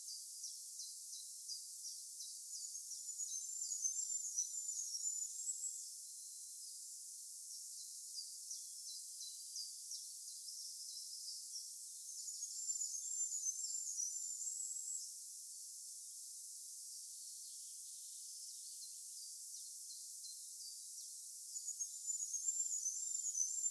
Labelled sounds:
Goldcrest (Regulus regulus)
- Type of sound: song